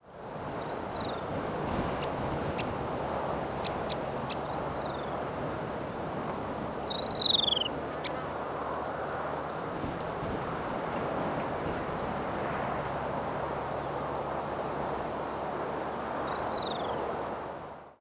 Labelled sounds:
Streaked Scrub Warbler (Scotocerca inquieta)
- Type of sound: alarm call, call
- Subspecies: saharae
- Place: Majel Belabbes, Kasserine, Tunisia
- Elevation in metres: 700
- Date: 2016-02-21 13:10